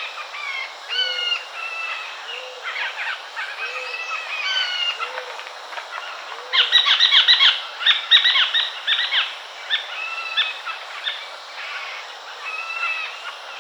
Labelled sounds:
Black Bulbul (Hypsipetes leucocephalus)
- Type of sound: call